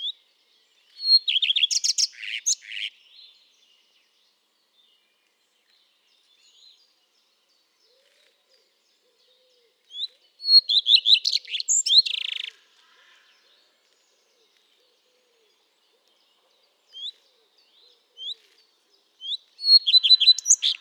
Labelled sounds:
Common Redstart (Phoenicurus phoenicurus)
- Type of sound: song